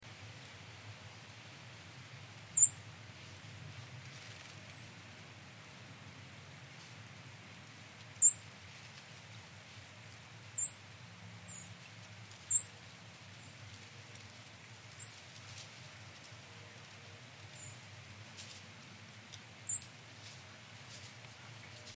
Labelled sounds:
Red Fox Sparrow (Passerella iliaca)
- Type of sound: flight call
- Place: Huntingdon Valley, PA, United States
- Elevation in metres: 50
- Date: 2010-11-01